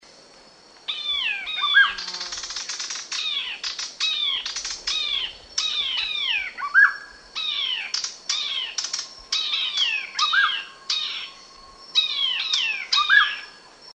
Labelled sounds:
Moustached Wren (Pheugopedius genibarbis)
- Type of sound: call
- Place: Serrania Iñao, Ticucha, Chuquisaca, Bolivia
- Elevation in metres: 1535
- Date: 2004-08-04 17:20